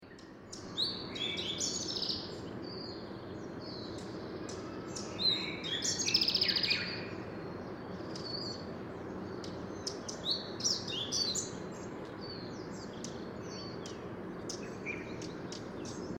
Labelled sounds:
Palestine Sunbird (Cinnyris osea)
- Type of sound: song
- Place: ابها, Abha, Aseer Province, Saudi Arabia
- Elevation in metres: 2300
- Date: 2022-08-17 06:30